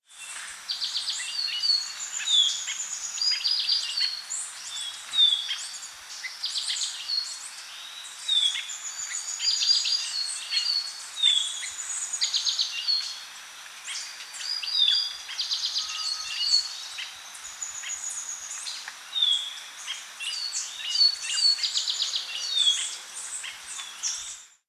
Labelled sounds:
Orange-bellied Euphonia (Euphonia xanthogaster)